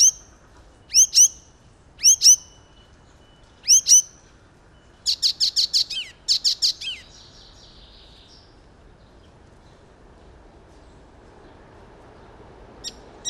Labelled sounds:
Icterine Warbler (Hippolais icterina)
- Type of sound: song